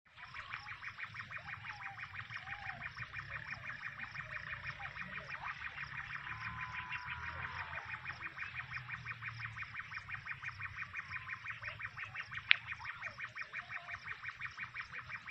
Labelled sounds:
Slender-tailed Nightjar (Caprimulgus clarus)
- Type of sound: song
- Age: adult
- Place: Mandegee farm, oloitoktok, Kenya
- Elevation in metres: 1500
- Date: 2021-03-14 18:52
- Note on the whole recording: bird sitting on top of a tree